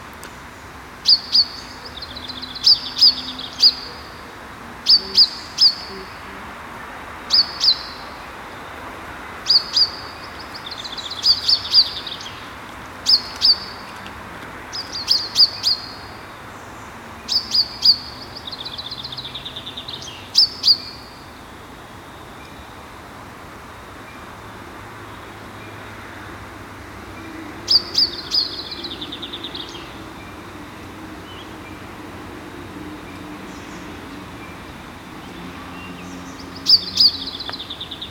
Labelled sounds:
Common Chaffinch (Fringilla coelebs)
- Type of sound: call
- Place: Cape Town, Cape Town, Western Cape, South Africa
- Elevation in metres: 280
- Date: 2015-07-03 14:00